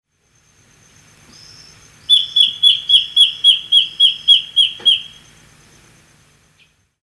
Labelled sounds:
Zeledon's Antbird (Percnostola zeledoni)
- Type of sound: song
- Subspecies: berlepschi
- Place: Esmeraldas: trail with new camp after Inefan trail, Ecuador
- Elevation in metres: 910
- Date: 1996-11-14 09:45